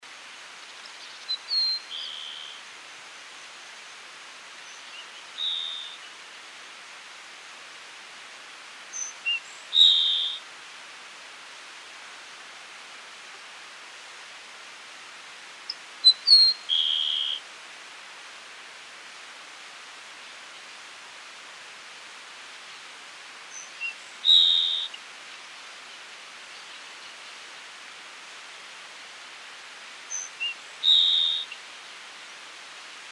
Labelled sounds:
Grassland Sparrow (Ammodramus humeralis)
- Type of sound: song
- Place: Caseara, Tocantins, Brazil
- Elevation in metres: 170
- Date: 2000-01-28 8:50
- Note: DCB 309-2, natural and after play-back